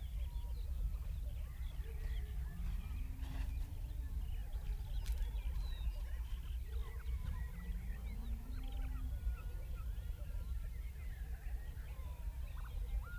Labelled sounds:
Black Grouse (Lyrurus tetrix)